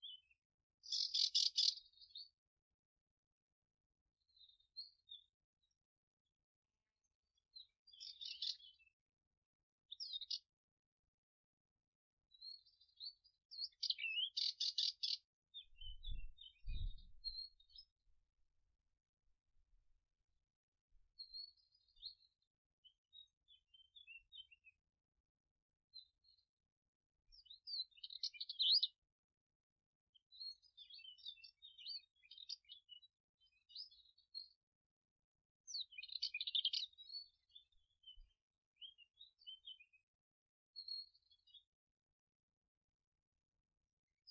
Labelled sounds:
Dartford Warbler (Curruca undata)